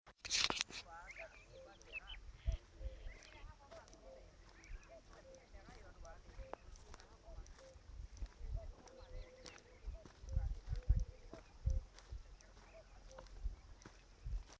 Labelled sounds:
Common Cuckoo (Cuculus canorus)
- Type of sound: song
- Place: Bir, Kangra, Himachal Pradesh, India
- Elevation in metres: 1800
- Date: 2016-04-29 18:00